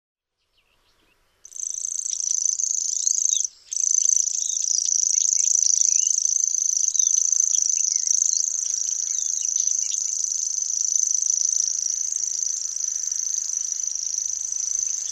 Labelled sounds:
Common Grasshopper Warbler (Locustella naevia)
- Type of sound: song
- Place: Issyk Kul, Kyrgyzstan
- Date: 2023-05-20 12:00